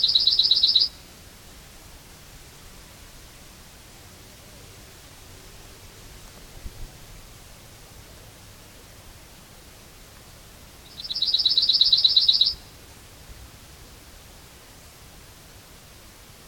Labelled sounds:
Cirl Bunting (Emberiza cirlus)
- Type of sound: song